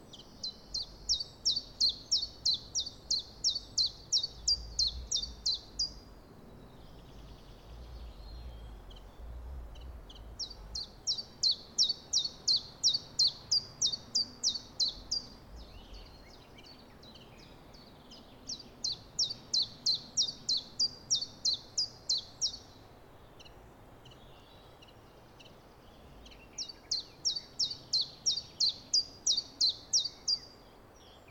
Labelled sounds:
Common Chiffchaff (Phylloscopus collybita)
- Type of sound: song